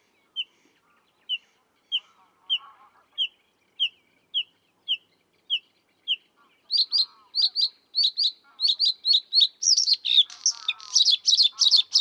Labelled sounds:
Bluethroat (Luscinia svecica)
- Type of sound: song